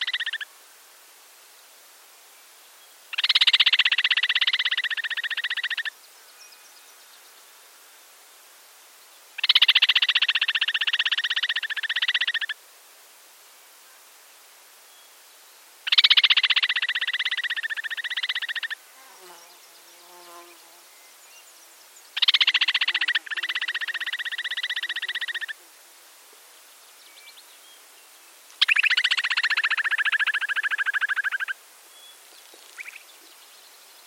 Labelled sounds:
Upland Sandpiper (Bartramia longicauda)